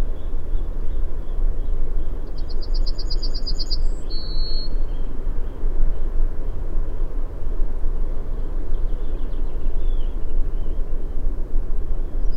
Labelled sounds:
Yellowhammer (Emberiza citrinella)
- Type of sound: song